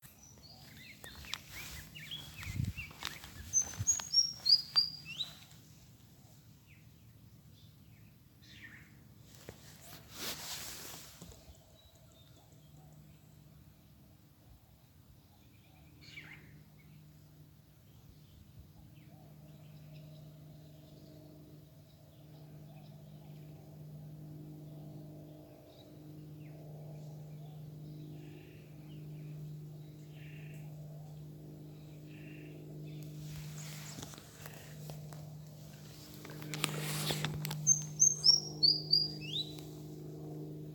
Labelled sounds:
Arafura Fantail (Rhipidura dryas)
- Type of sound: song
- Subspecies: dryas
- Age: adult
- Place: Lee Point, Darwin Municipality, Northern Territory, Australia
- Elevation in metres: 10
- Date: 2021-07-21 08:19